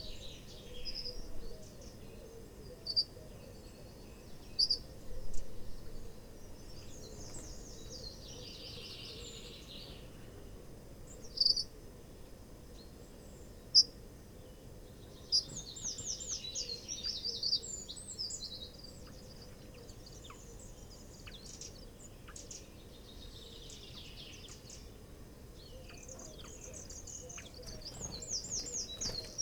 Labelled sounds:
Dunnock (Prunella modularis)
- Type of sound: call, song
- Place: Ryedale District (near Helperthorpe), North Yorkshire, England, United Kingdom
- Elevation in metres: 80
- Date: 2017-03-20 05:55
- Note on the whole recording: Dunnock calls and song ... not filtered ... Olympus LS 11 integral mics ... background noise